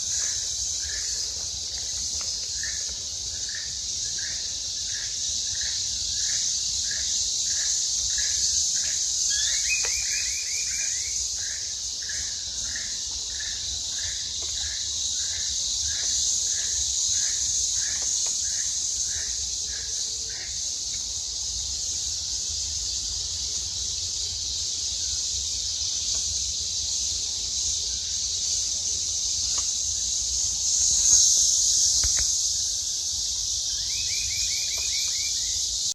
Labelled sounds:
Brownish Twistwing (Cnipodectes subbrunneus)
- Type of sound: song